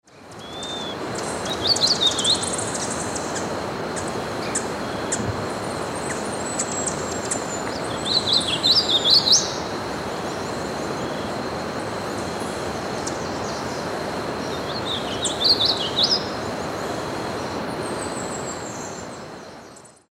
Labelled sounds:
Brown-capped Vireo (Vireo leucophrys)
- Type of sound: song
- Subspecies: leucophrys
- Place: AM Ecuador Napo: km 11.6 Narupa-Loreto road
- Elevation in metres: 1350
- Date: 1996-08-26